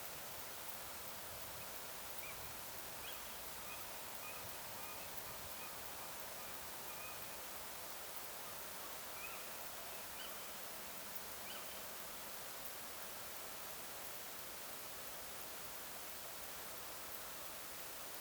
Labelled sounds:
Little Owl (Athene noctua)